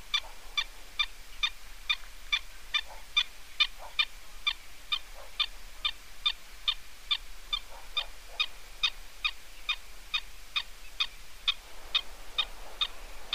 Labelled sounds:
Black-winged Stilt (Himantopus himantopus)
- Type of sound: call